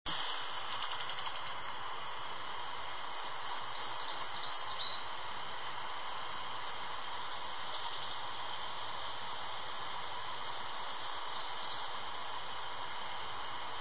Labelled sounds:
Squamate Antbird (Myrmoderus squamosus)
- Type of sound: call, song
- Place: Itapoá, Santa Catarina, Brazil
- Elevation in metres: 05
- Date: 2006-03-26 8:10